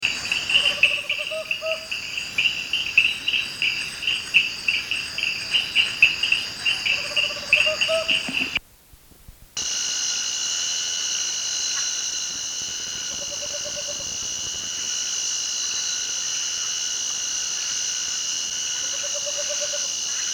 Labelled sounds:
Tropical Screech Owl (Megascops choliba)
- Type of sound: song
- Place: Amazon Basin; Rio Napo, Panacocha, Ecuador
- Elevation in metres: 240
- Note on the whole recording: Previously published on AVoCet as AV10262. Certainty: 100%. ID determined by: not specifically indicated; recordist normally sees birds recorded and indicates if any question; distinctive. GPS: Google Earth